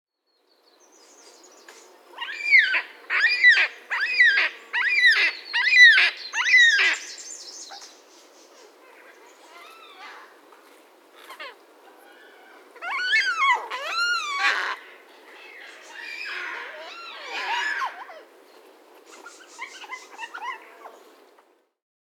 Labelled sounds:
Yellow-tailed Black Cockatoo (Zanda funerea)
- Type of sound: call
- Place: Ansons Bay, Break O'Day Council, Tasmania, Australia
- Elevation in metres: 10
- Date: 2020-11-21 16:30